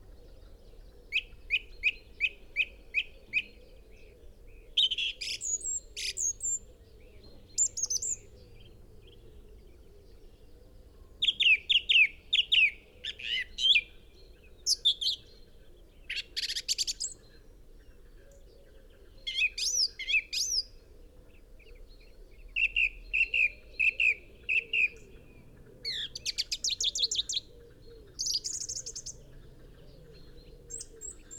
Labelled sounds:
Song Thrush (Turdus philomelos)
- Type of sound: song